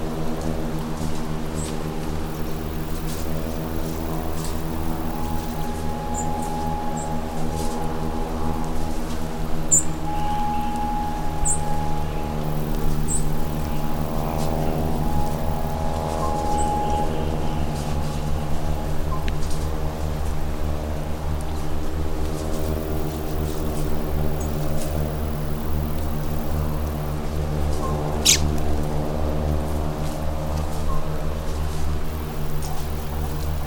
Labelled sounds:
White-crowned Sparrow (Zonotrichia leucophrys)
- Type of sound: flight call